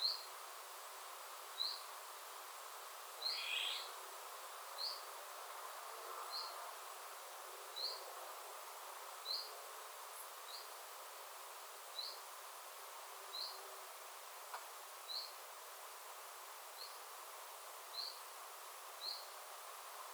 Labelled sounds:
Common Chiffchaff (Phylloscopus collybita)
- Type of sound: call